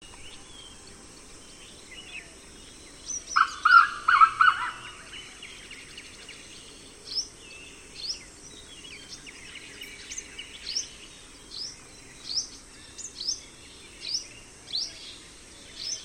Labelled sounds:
Grey Junglefowl (Gallus sonneratii)
- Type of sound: call
- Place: Bondla Wildlife Sanctuary, North Goa, Goa, India
- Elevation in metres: 320
- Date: 2019-11-13 07:35